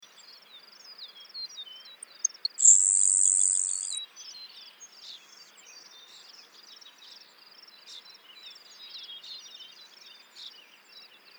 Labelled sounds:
Grasshopper Sparrow (Ammodramus savannarum)
- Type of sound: song
- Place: DuPage Airport (near West Chicago), DuPage County, Illinois, United States
- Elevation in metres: 240
- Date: 2020-06-09 06:08
- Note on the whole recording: Singing from approximately six inches above ground and about one hundred feet away, at times dropping down into the grass and disappearing from view. Most songs given while facing perpendicularly to the microphone. The loudest songs on the recording are given while facing the microphone directly